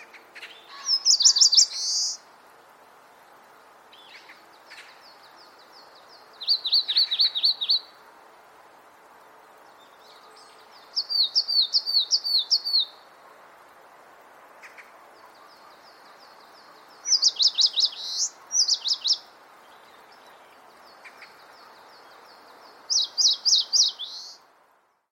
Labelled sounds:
Eastern Crowned Warbler (Phylloscopus coronatus)
- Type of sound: song